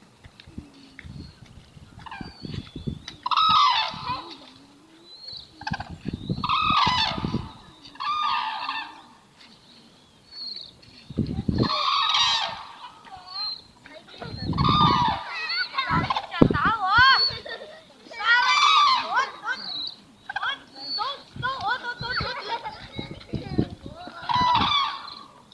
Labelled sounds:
Red-crowned Crane (Grus japonensis)
- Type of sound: call